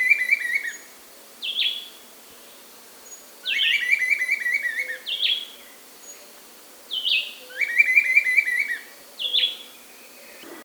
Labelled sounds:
Bright-rumped Attila (Attila spadiceus)
- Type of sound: call